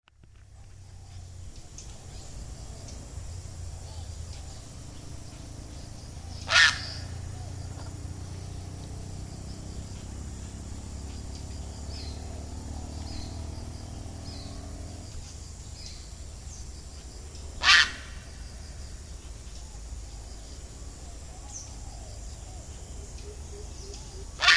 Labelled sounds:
Grey Heron (Ardea cinerea)
- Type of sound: call, flight call
- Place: Nam Kham Nature Reserve, Chiang Saen District, Chiang Rai, Thailand
- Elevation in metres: 360
- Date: 2014-11-21 09:21